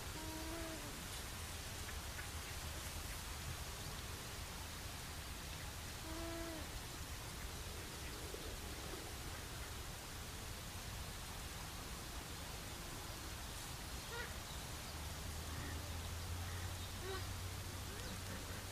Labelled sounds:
Western Swamphen (Porphyrio porphyrio)
- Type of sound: call